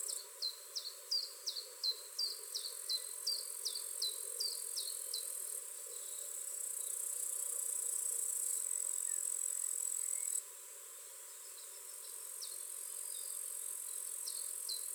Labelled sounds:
Common Chiffchaff (Phylloscopus collybita)